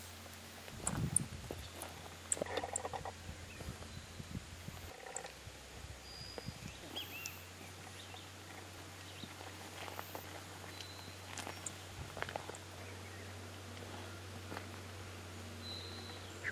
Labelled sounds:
Grassland Sparrow (Ammodramus humeralis)
- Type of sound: call
- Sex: male
- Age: adult
- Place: Cidelândia, Reserva da Suzano, Maranhão: BR, Brazil
- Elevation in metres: 320
- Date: 2022-12-03 10:22
- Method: in the hand